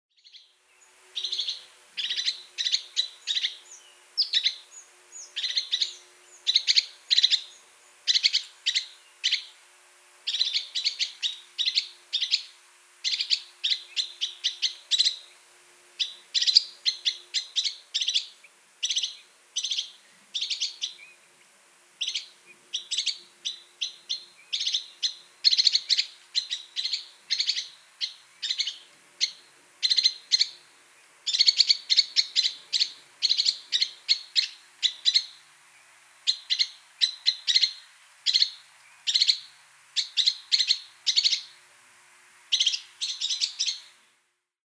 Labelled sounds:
European Crested Tit (Lophophanes cristatus)
- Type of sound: call
- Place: Løten, Hedmark, Norway
- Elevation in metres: 220
- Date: 2013-12-29 13:30